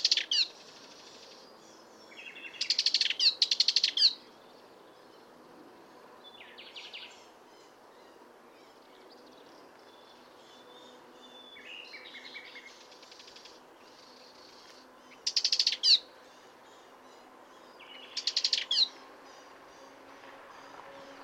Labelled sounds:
Sardinian Warbler (Curruca melanocephala)